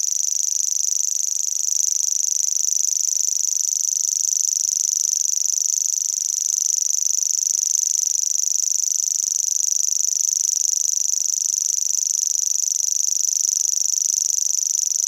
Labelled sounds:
Common Grasshopper Warbler (Locustella naevia)
- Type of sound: song